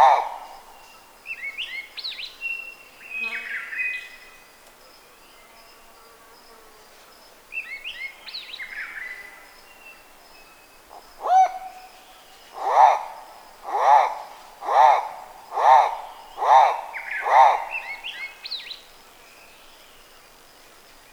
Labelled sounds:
Schalow's Turaco (Tauraco schalowi)
- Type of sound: song